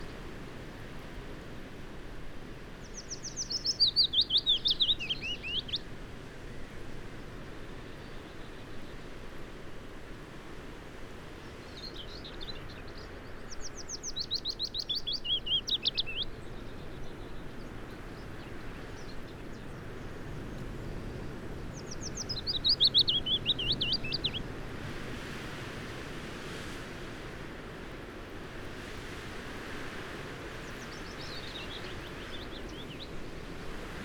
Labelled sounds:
Willow Warbler (Phylloscopus trochilus)
- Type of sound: song
- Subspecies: trochilus
- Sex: male
- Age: adult
- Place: Ryedale District (near Helperthorpe), North Yorkshire, England, United Kingdom
- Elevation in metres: 80
- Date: 2020-05-23 07:54